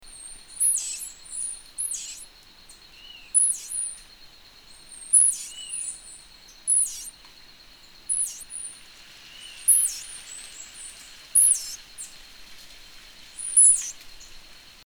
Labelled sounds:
Black-and-gold Tanager (Bangsia melanochlamys)
- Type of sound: begging call
- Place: RNA Las Tangaras, Choco, Colombia
- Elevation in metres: 1800
- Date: 2011-06-26 07:00
- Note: natural vocalization; begging calls from one of two older juvenile birds (the other individual)